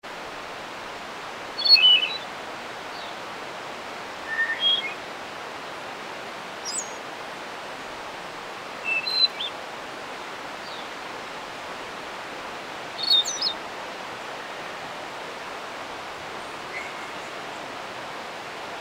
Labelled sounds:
Ruddy-capped Nightingale-Thrush (Catharus frantzii)
- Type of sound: song
- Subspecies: frantzii
- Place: Sevegre Lodge, San Gerardo de Dota, Costa Rica
- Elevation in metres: 1200
- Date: 2012-06-30
- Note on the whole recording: next to the river at the entrance, same bird as XC106915